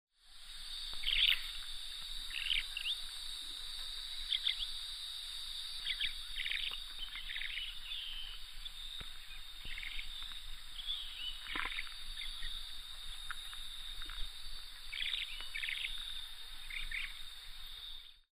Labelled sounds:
Sun Lark (Galerida modesta)
- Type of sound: call
- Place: Mole National Park, Ghana
- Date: 2022-03-18 10:00
- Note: Calls when flushed